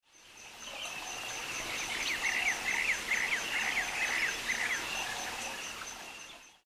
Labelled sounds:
Brown-crowned Tchagra (Tchagra australis)
- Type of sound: song
- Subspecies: emini
- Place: Kavirondo Escarpment, Kenya
- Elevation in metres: 1450
- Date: 2012-02-19 07:00